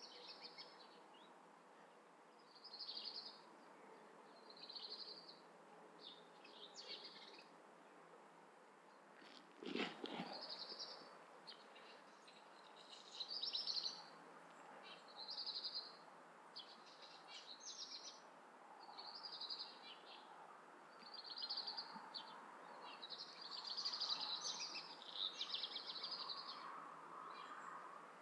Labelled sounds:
Black Redstart (Phoenicurus ochruros)
- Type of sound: song